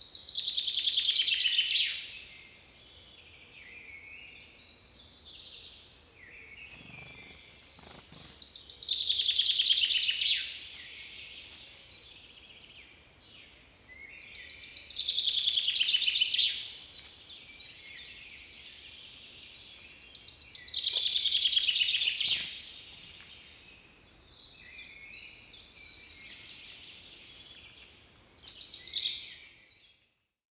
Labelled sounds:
Common Chaffinch (Fringilla coelebs)
- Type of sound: song